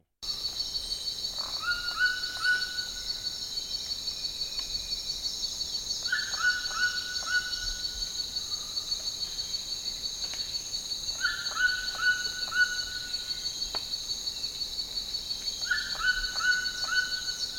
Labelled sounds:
White-throated Toucan (Ramphastos tucanus)
- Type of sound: song
- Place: PNN Chiribiquete, Solano, Caquetá, Colombia
- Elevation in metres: 350
- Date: 2000-11-01